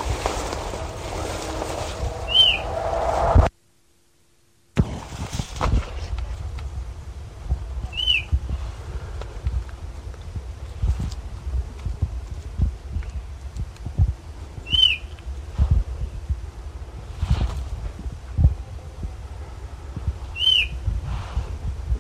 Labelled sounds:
Ochre-fronted Antpitta (Grallaricula ochraceifrons)
- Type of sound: song